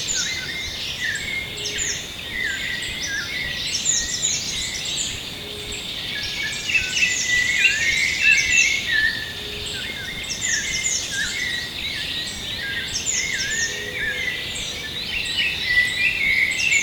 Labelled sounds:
Rufous-bellied Thrush (Turdus rufiventris)
- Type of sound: song